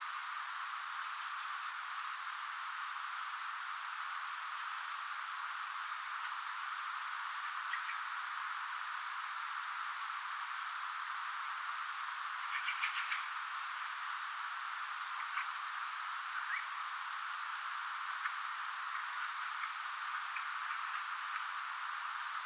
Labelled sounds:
Short-toed Treecreeper (Certhia brachydactyla)
- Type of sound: call
- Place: Siebentischwald, Augsburg, Bavarian Swabia, Bavaria, Germany
- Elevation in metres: 500
- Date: 2014-10-18 10:00